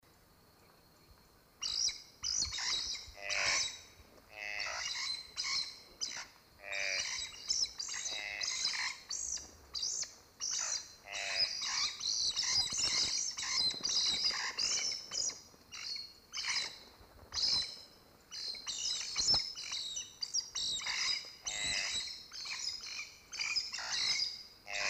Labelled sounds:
Chestnut-eared Aracari (Pteroglossus castanotis)
- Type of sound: alarm call
- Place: Km 2 (Bosque Encantado), RN Bosque Mbaracayú, Paraguay
- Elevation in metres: 200
- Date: 1996-05-16 9:00
- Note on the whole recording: Grabación sin editar, unos 10 ejemplares, en Bosque Alto entre 15-25 m en estrato alto. La actitud de alarma puede deberse a mi presencia a unos 15 m de altura en mismo árbol. Atraen 2 ejemplares de Ramphastos dicolorus y posteriormente también R. toco escuchar XC398628. Posan en un Peltophorum dubium y revolotean persiguiéndose entre sí. En la grabación se aprecia el sonido de los aleteos. Están a unos 10 m de distancia del micrófono